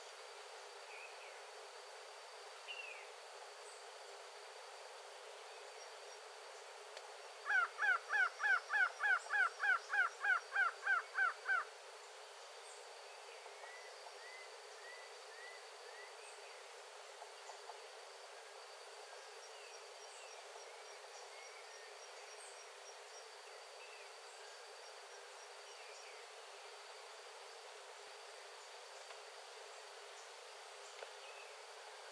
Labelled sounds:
Variable Antshrike (Thamnophilus caerulescens)
- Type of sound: song